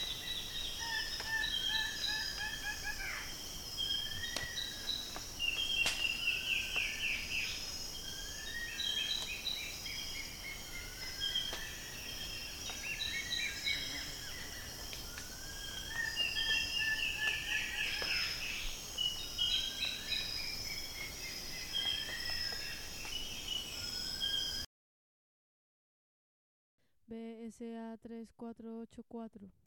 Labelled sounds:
Guianan Warbling Antbird (Hypocnemis cantator)